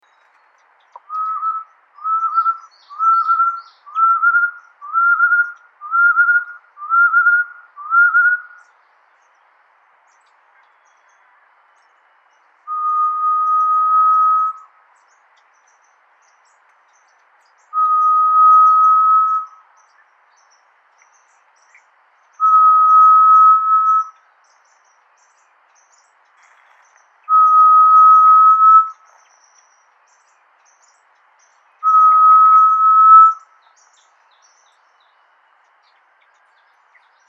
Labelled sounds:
Rufous-throated Partridge (Arborophila rufogularis)
- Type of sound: song
- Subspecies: tickelli
- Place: Doi Inthanon National Park, Thailand
- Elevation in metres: 2200
- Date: 2012-03-25